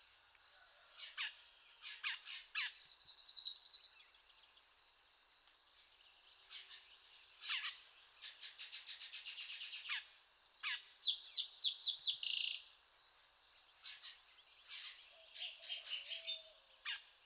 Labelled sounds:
White-throated Towhee (Melozone albicollis)
- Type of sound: call, duet, song
- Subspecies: albicollis
- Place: Oaxaca, San Augustin Etla, terreno de Golf, Mexico
- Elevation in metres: 1700
- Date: 2020-08-11 07:00
- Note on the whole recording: wildtronics mono amplified , Tascam Dr05 Audacity normalized -10db, aufilter